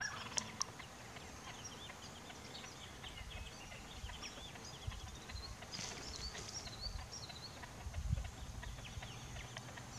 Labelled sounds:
Great Crested Grebe (Podiceps cristatus)
- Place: Coree, Australian Capital Territory, Australia
- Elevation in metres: 550
- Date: 2020-11-22 8:23